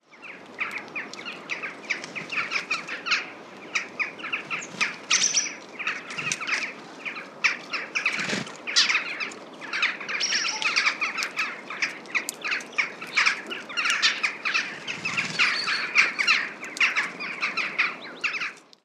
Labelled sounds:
Western Jackdaw (Coloeus monedula)
- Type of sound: call
- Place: Umeå stad, Västerbottens län, Sweden
- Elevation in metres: 10
- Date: 2021-12-09 10:00